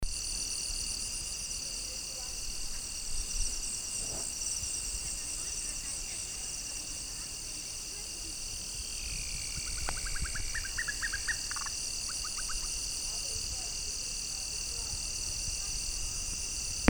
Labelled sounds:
Papuan Nightjar (Eurostopodus papuensis)
- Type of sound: flight call, song
- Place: near Malagufuk, Klasow Valley, Sorong, Papua Barat, Indonesia
- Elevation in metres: 100
- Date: 2018-10-25 18:30